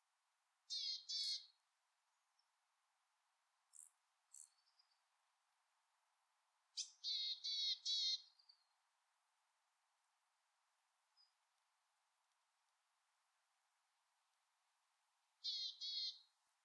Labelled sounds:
Willow Tit (Poecile montanus)
- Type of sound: call
- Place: Dahme-Spreewald (near Heidesee), Brandenburg, Germany
- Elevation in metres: 40
- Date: 2023-08-10 12:01